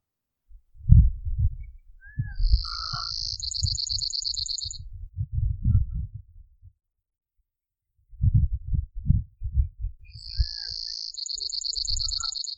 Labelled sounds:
Brewer's Sparrow (Spizella breweri)
- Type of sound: song
- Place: Barker Dam, Joshua Tree NP, California, United States
- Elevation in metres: 1300
- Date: 2017-04-30 07:00